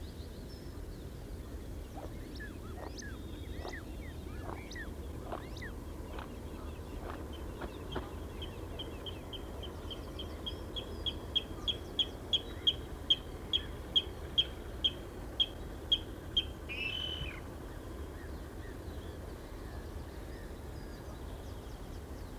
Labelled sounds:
Water Rail (Rallus aquaticus)
- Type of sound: song
- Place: City of Leeds (near Methley), West Yorkshire, England, United Kingdom
- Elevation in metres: 10
- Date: 1994-04-02
- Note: Water rail song ... not filtered ... parabolic